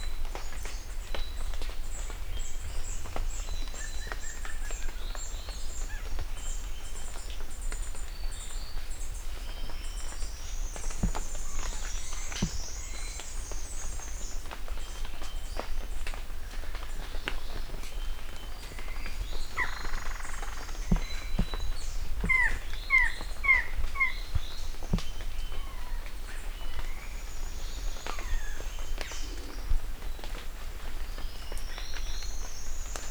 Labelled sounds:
Uniform Antshrike (Thamnophilus unicolor)
- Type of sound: song
- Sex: male
- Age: adult
- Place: Distrito Metropolitano de Quito, Pichincha, Parroquia Nanegalito, Nueva Granada, Hacienda Los Yumbos, Ecuador
- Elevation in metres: 1600
- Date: 2023-09-23 06:09